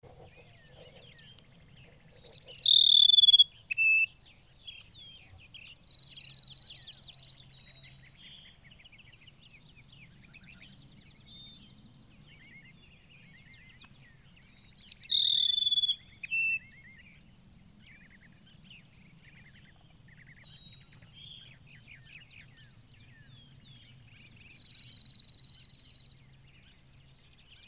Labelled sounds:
Cassin's Sparrow (Peucaea cassinii)
- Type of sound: song
- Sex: male
- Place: Kickapoo Cavern State Park, Texas, United States
- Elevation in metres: 550
- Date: 2016-04-14 10:00
- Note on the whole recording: Bird singing from mesquite tree at a distance of 25 feet. More Cassin's in background